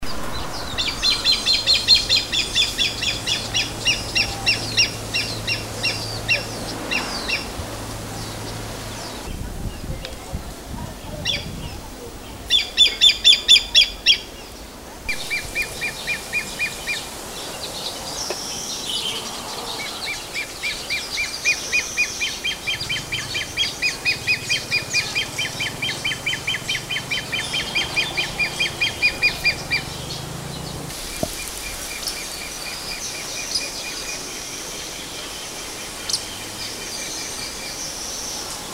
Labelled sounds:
African Pied Hornbill (Lophoceros fasciatus)
- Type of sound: song
- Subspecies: semifasciatus
- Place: Hans Botel Cottage, Kakum, Ghana
- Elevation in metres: 100
- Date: 2010-03-03
- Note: Several were seen around the lodge